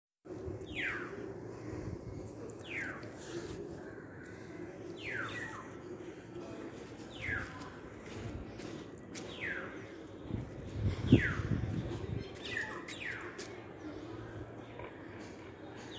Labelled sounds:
Black-hooded Oriole (Oriolus xanthornus)
- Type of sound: alarm call, call
- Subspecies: maderaspatanus
- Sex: female, male
- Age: adult
- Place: Kolkata, Kolkata, West Bengal, India
- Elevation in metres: 10
- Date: 2022-02-01 12:22
- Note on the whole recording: 2 birds, probably a pair were showing vocal variation on a Nut Tree (Sterculia foetida) for a while when it caught my attention to record them. While recording, suddenly a Shikra swooped out of nowhere and took one individual, thus the commotion of the crows at the last of the recording